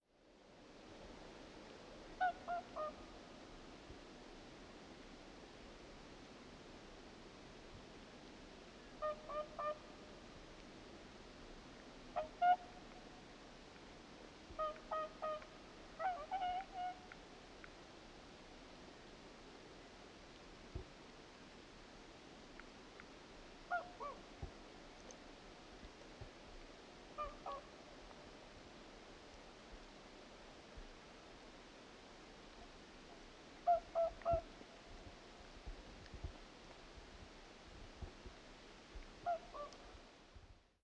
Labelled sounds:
Whooper Swan (Cygnus cygnus)
- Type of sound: flight call
- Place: Koitjärve, Kuusalu Parish, Harju maakond, Estonia
- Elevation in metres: 90
- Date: 2021-03-26 19:30
- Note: HPF, LPF